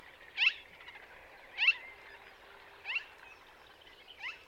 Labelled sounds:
Western Marsh Harrier (Circus aeruginosus)
- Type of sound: call
- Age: adult
- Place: Hensies, Hainaut, Wallonie, Belgium
- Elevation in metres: 20
- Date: 2020-04-25 07:30
- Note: Call near the nest, probably from the Male. Initially I thought it was a Porzana porzana. HP Filter 750Hz, -6dB. Telinga Pro 5 + H5 Same bird and place as XC552232